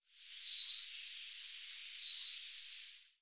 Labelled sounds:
White-capped Redstart (Phoenicurus leucocephalus)
- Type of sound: call
- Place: Ban Luang Resort, Doi Ang Khang, Chang Wat Chiang Mai, Thailand
- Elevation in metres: 1500
- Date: 2016-03-03 17:00